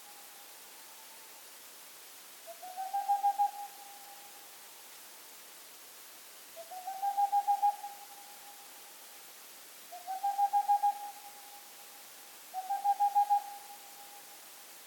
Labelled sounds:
Boreal Owl (Aegolius funereus)
- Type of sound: song